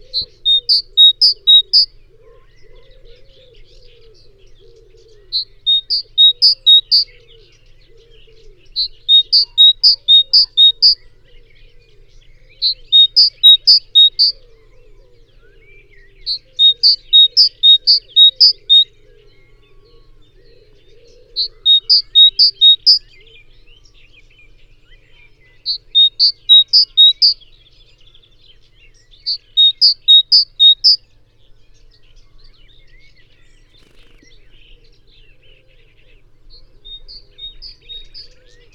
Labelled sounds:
Great Tit (Parus major)
- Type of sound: song